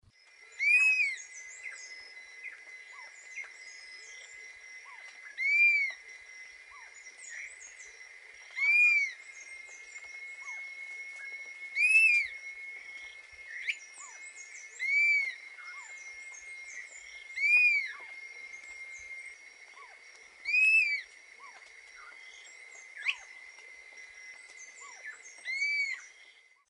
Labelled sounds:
Dusky-capped Flycatcher (Myiarchus tuberculifer)
- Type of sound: song
- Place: Managua, Nicaragua
- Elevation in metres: 0